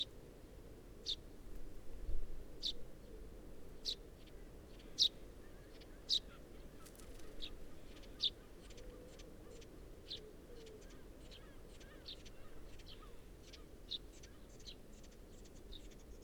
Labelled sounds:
Eurasian Tree Sparrow (Passer montanus)
- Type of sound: call
- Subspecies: montanus
- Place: Ryedale District (near Malton), North Yorkshire, England, United Kingdom
- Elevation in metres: 170
- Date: 2020-08-16 06:31